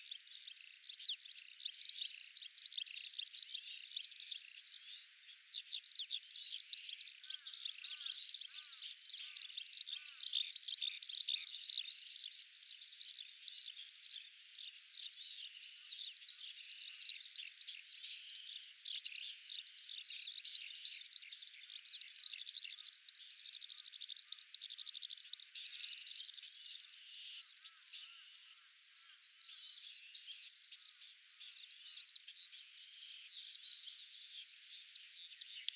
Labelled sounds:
Eurasian Skylark (Alauda arvensis)
- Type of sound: song